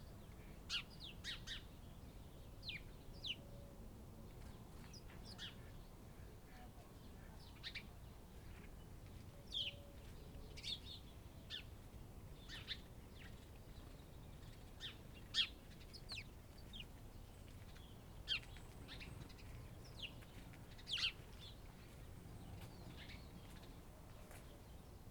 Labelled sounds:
House Sparrow (Passer domesticus)
- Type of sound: call